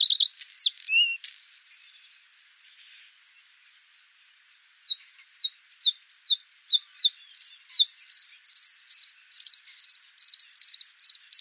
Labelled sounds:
Bluethroat (Luscinia svecica)
- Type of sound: song